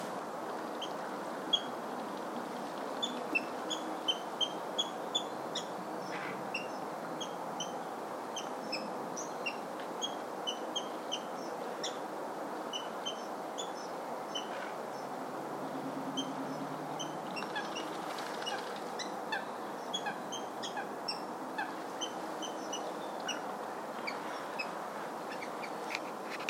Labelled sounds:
Water Rail (Rallus aquaticus)
- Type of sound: call
- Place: Harelbeke, West Flanders, Flanders, Belgium
- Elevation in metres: 10
- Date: 2014-11-16 14:00